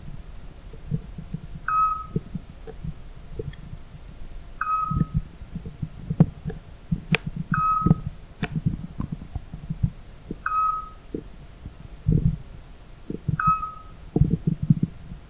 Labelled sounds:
Eurasian Scops Owl (Otus scops)
- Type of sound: song
- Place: Trécon, Marne, Grand Est, France
- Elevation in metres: 100
- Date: 2017-06-01 01:30